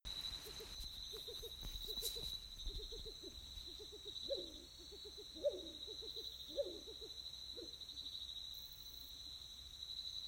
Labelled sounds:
Mottled Owl (Strix virgata)
- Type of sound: call, duet, song
- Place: Cayo District, Belize
- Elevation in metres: 600
- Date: 2018-10-01 21:30